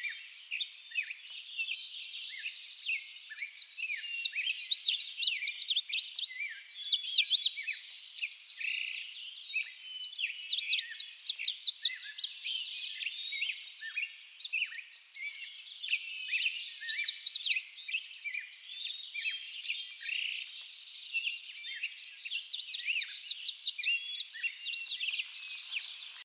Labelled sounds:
Red-faced Warbler (Cardellina rubrifrons)